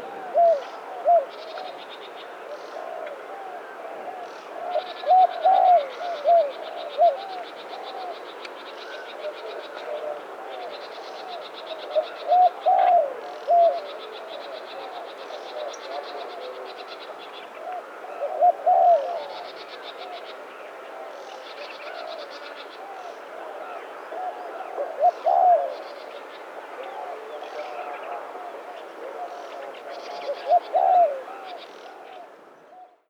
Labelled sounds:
Spotted Dove (Spilopelia chinensis)
- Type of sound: song